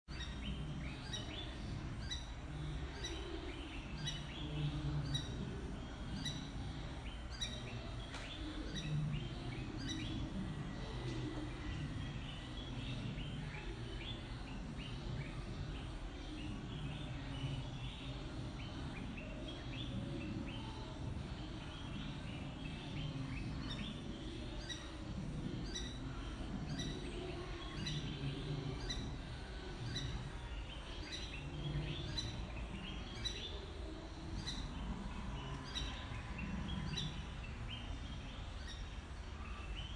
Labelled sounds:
Shikra (Accipiter badius)
- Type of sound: call
- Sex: male
- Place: Freetown, Western Area Urban, Western Area, Sierra Leone
- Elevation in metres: 80
- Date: 2021-11-29 06:30
- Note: Urban tropical setting, top of high tree. Notes evenly paced, one per second. First about 9, next about 12 notes